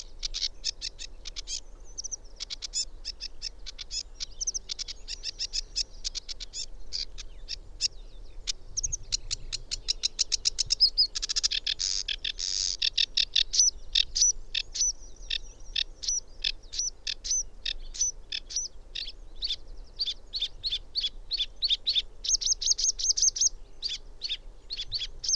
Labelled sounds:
Sedge Warbler (Acrocephalus schoenobaenus)